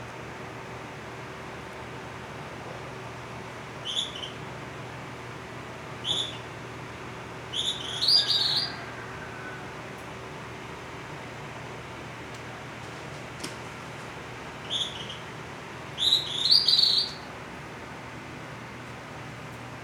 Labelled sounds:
Tropical Kingbird (Tyrannus melancholicus)
- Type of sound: song
- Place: Usulutan, Usulutan, El Salvador
- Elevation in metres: 110
- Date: 2016-03-25 04:00
- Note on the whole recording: Se escuchó cantar insistentemente a las 4.10 am pero no pude observarlo. Luego se alejo y siguió cantando a unos 30 metros